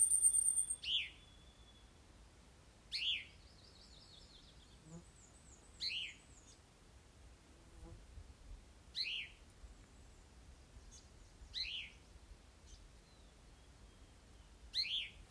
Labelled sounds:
Bicknell's Thrush (Catharus bicknelli)
- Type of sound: song
- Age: adult
- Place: Bay Saint Lawrence, Victoria County, Nova Scotia, Canada
- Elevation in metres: 1100
- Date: 2022-06-20 07:00